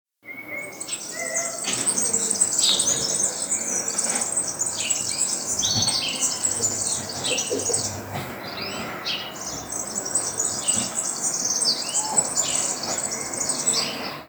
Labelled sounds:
European Serin (Serinus serinus)
- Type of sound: song
- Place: Urbanização Mato Santo Espírito, Tavira, Faro, Portugal
- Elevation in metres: 30
- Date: 2021-02-16 10:51
- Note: Recorder: Samsung Galaxy A20e / RecForge II Editing: Audacity (High-pass filter 250Hz/6dB, sound normalized to -3dB)